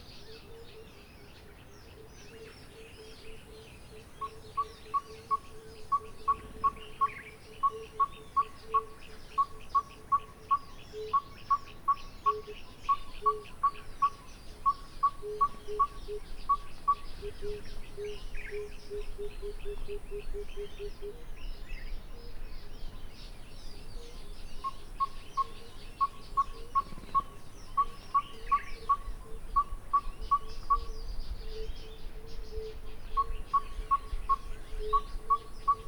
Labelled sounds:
Yellow-rumped Tinkerbird (Pogoniulus bilineatus)
- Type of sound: song